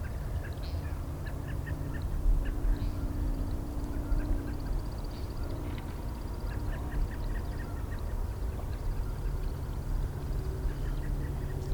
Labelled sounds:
American Woodcock (Scolopax minor)